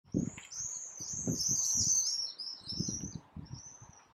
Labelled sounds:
Common Swift (Apus apus)
- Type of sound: song
- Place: Hinterrhein, Hinterrhein, Graubünden, Switzerland
- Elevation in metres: 1600
- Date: 2017-05-28 12:00